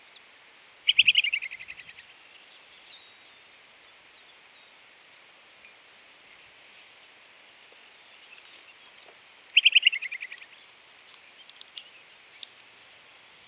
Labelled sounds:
Upland Sandpiper (Bartramia longicauda)
- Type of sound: song
- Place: Blue Mounds (near Mount Horeb), Dane County, Wisconsin, United States
- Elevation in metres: 340
- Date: 2016-06-12 10:00